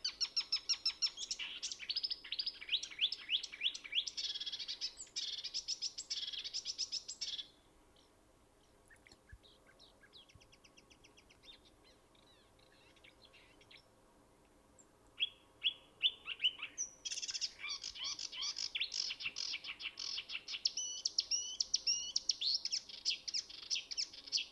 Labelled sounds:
Marsh Warbler (Acrocephalus palustris)
- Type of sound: song